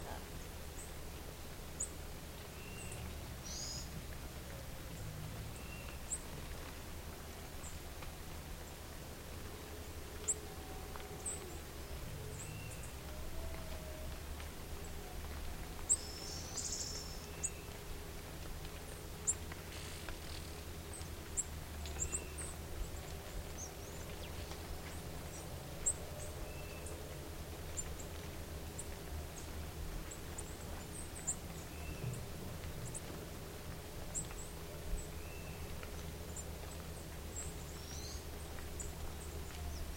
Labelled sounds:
Black-headed Hemispingus (Pseudospingus verticalis)
- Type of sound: call
- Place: PNN Chingaza, sector Palacio, Colombia
- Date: 2005-07-07 8:35
- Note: En bandada con Conirostrum rufum, tambien quedaron de este pero la mayoria son del hemispingus